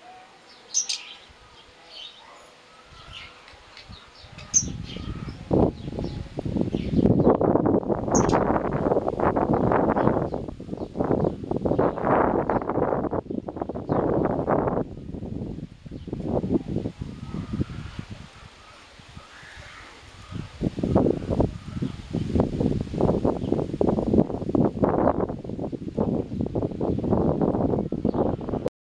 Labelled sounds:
Black Redstart (Phoenicurus ochruros)
- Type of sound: begging call